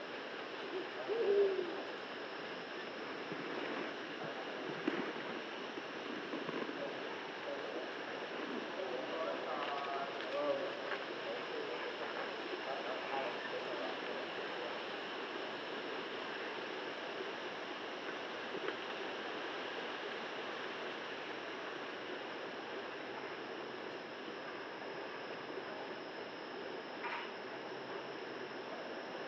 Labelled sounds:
Brown Wood Owl (Strix leptogrammica)
- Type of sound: song
- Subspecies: ticehursti
- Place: nr Ping Tun, Yan Yee Rd, Sai Kung, Hong Kong, China
- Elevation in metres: 140
- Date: 2020-03-02 19:00
- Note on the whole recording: Evergreen broadleaf secondary forest. Normalised, 8dB NR, 24dB LP 3kHz